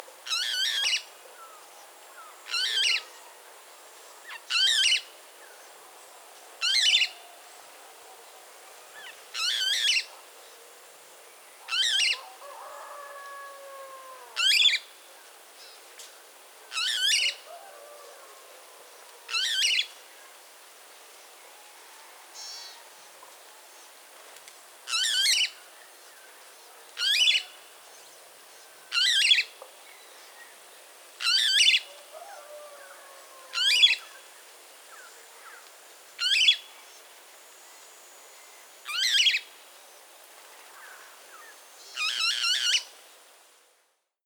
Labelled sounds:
Boat-billed Flycatcher (Megarynchus pitangua)
- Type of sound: call
- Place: Mana Dulce, Cundinamarca, Colombia
- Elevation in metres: 380
- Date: 2020-06-08 16:30